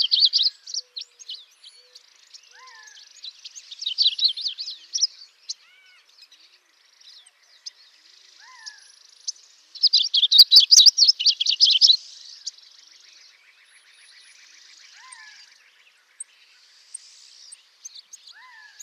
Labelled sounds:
Audubon's Warbler (Setophaga auduboni)